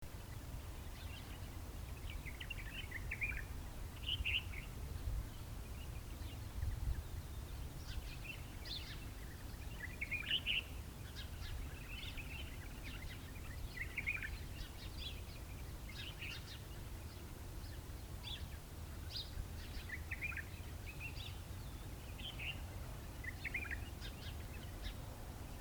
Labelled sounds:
White-spectacled Bulbul (Pycnonotus xanthopygos)
- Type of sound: call
- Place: Madinatal Umran, Al Ahsa, Eastern Province, Saudi Arabia
- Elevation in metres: 130
- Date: 2020-10-17 08:00